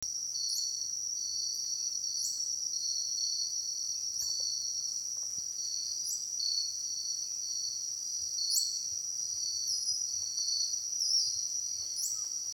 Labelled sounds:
Rufous-breasted Hermit (Glaucis hirsutus)
- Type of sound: flight call
- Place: Belmonte, Bahia, Brazil
- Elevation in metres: 20
- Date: 2019-10-02 06:00
- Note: FCF 2785